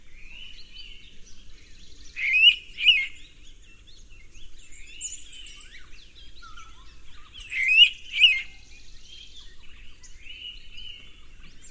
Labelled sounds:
Indian Pitta (Pitta brachyura)
- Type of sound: call
- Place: Bondla Wildlife Sanctuary, North Goa, Goa, India
- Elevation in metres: 320
- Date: 2009-04-20 08:00